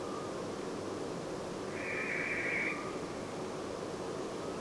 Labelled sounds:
Western Barn Owl (Tyto alba)
- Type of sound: call
- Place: Lumio, Haute-Corse, Corse, France
- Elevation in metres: 190
- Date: 2021-02-25 01:50